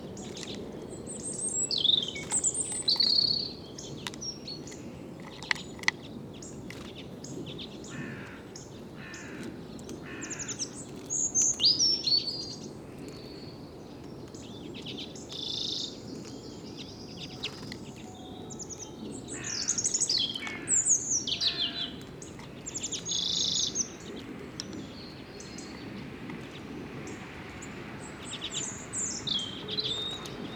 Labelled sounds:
European Robin (Erithacus rubecula)
- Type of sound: song
- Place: Marly-le-Roi, Yvelines, Île-de-France, France
- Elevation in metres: 130
- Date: 2018-03-17 09:00